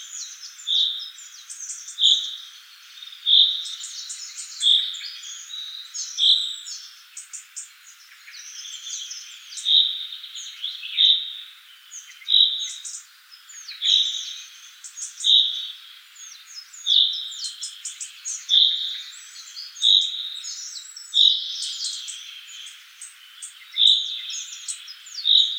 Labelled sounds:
Spotted Flycatcher (Muscicapa striata)